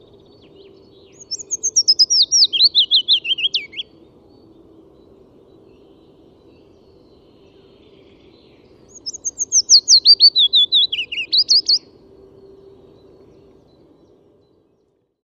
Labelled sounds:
Willow Warbler (Phylloscopus trochilus)
- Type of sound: song